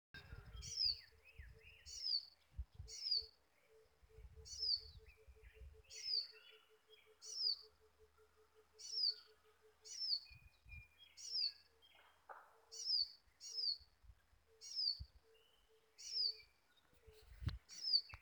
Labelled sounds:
Collared Sunbird (Hedydipna collaris)
- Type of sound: call
- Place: kwakilusu, oloitoktok, Kenya
- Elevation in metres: 1400
- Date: 2017-11-19 08:54
- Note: a bird searching for insects on top of a small tree